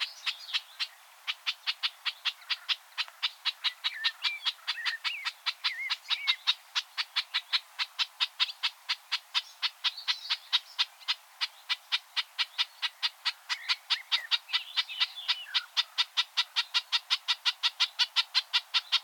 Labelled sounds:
Garden Warbler (Sylvia borin)